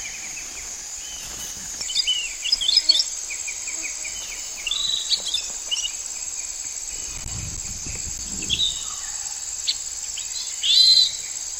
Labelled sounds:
Whitehead's Spiderhunter (Arachnothera juliae)